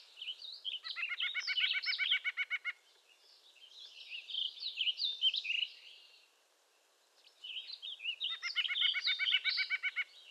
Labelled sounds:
Warbling Vireo (Vireo gilvus)
- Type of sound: song